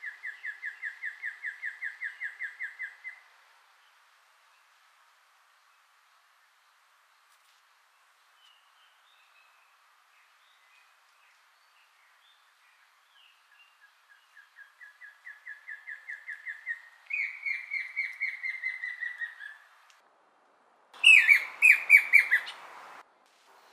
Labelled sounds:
Buff-throated Woodcreeper (Xiphorhynchus guttatus)